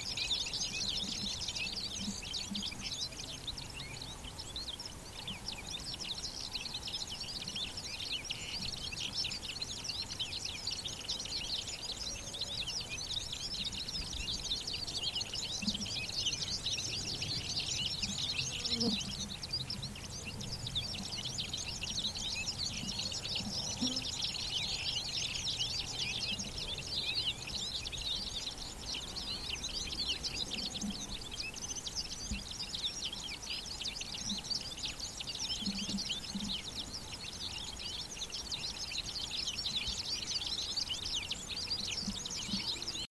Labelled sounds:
Cape Canary (Serinus canicollis)
- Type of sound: song